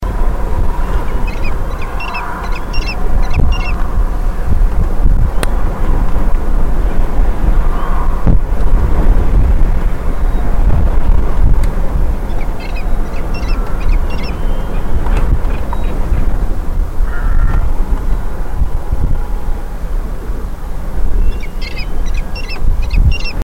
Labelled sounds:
Orange River Francolin (Scleroptila gutturalis)
- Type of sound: call
- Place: Trompsburg, Xhariep, Free State, South Africa
- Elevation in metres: 1400
- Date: 2016-10-14 09:00